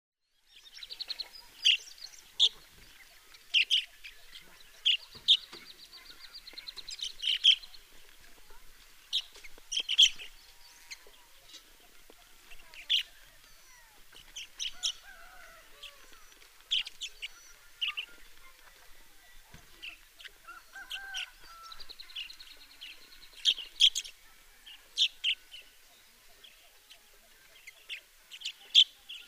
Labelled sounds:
Grey-headed Lovebird (Agapornis canus)
- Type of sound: call
- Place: Lake Kinkony, Mahajanga, Madagascar
- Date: 2012-10-13 06:00